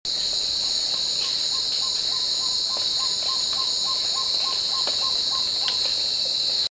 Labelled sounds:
Black-tailed Trogon (Trogon melanurus)
- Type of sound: song
- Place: Bosque Chorro La Campana - Solano, Caqueta, Colombia
- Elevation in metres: 120
- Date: 2022-02-16 06:30